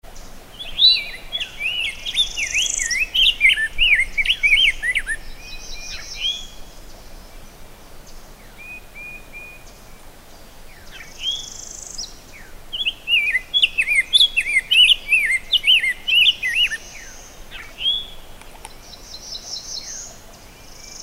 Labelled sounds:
Rose-breasted Grosbeak (Pheucticus ludovicianus)
- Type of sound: song
- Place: Cherohala Skyway, North River Rd, Cherokee National Forest, North Carolina, United States
- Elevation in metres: 1350
- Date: 2011-05-29